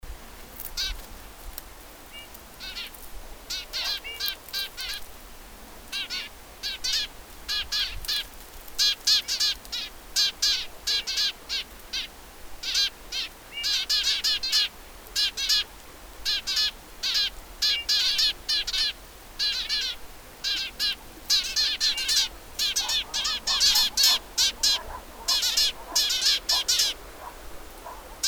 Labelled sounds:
Eurasian Tree Sparrow (Passer montanus)
- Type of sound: call
- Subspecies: montanus
- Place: Warszawa (near Warsaw), Warszawa, Masovian Voivodeship, Poland
- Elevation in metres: 80
- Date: 2013-02-08 17:00
- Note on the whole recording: communal night roosting European Tree Sparrows and Bullfinches, last sound on this day